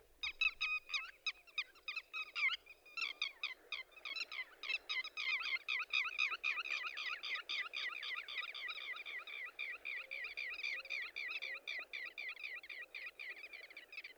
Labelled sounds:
Red-wattled Lapwing (Vanellus indicus)
- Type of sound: call